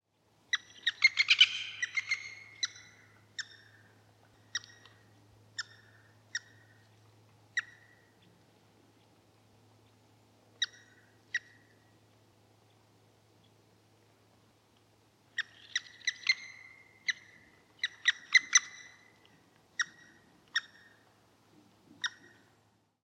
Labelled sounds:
Grey-headed Woodpecker (Picus canus)
- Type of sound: call
- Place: Bäcksjön, Umeå, Västerbottens län, Sweden
- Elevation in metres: 70
- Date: 2023-12-21 08:30